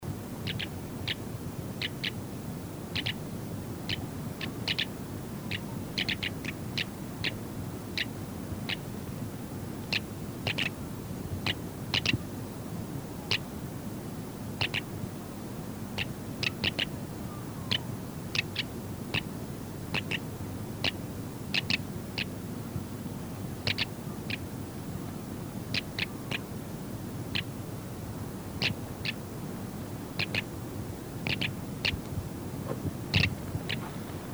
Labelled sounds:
Citron-headed Yellow Finch (Sicalis luteocephala)
- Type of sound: alarm call
- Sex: male
- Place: Cochabamba: SE Arani, Bolivia
- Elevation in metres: 3400
- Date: 1987-04-16
- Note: Ref. tape 4A 342-397